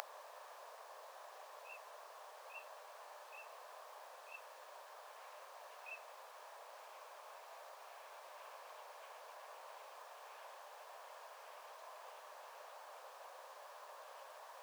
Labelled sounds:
Eurasian Teal (Anas crecca)
- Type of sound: flight call, nocturnal flight call
- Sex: male
- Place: Arrondissement de Caen (near Feuguerolles-Bully), Calvados, Normandie, France
- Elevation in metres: 60
- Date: 2024-03-07 01:07